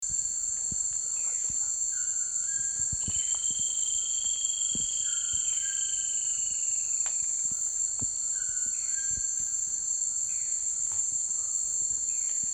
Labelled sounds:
White-chested Puffbird (Malacoptila fusca)
- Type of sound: song
- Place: Ducke Reserve, Manaus, Amazonas, Brazil
- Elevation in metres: 70
- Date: 2018-07-14 17:00